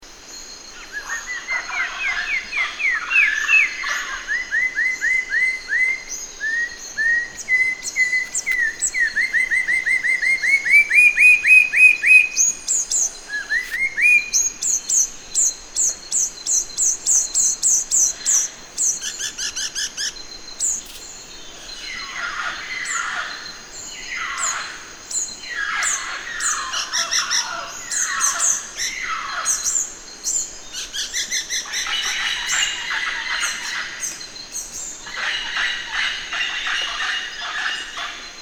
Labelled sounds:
Lemon-spectacled Tanager (Chlorothraupis olivacea)
- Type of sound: song
- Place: Ecuador Playa de Oro, Esmeraldas, Ecuador
- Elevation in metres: 300
- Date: 2012-02-23 07:00